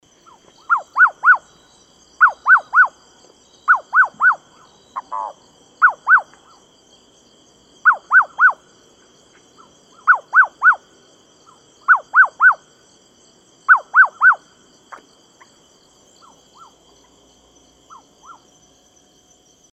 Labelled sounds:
Freckled Nightjar (Caprimulgus tristigma)
- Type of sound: song
- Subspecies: granosus
- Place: Mkushi, Mkushi, Central Province, Zambia
- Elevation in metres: 1300
- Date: 2021-12-15